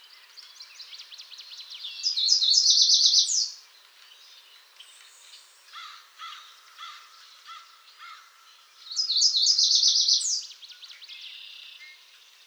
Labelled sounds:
American Yellow Warbler (Setophaga aestiva)
- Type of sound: song